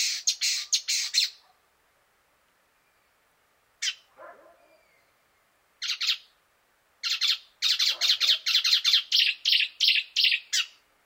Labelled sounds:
Marsh Warbler (Acrocephalus palustris)
- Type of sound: song